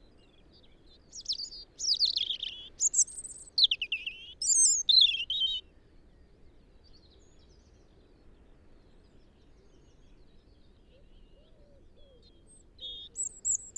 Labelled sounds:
European Robin (Erithacus rubecula)
- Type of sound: song